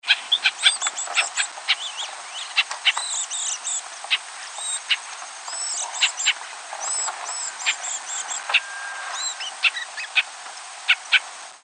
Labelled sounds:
Saffron-cowled Blackbird (Xanthopsar flavus)
- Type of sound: call
- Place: Gualeguaychu, Entre Rios, Argentina
- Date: 2001-12-01